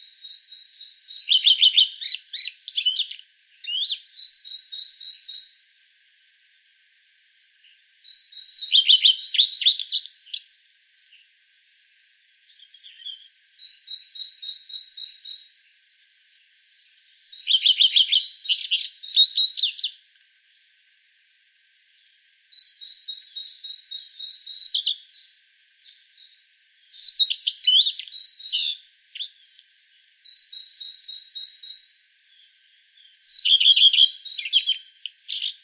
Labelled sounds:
Common Redstart (Phoenicurus phoenicurus)
- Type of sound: song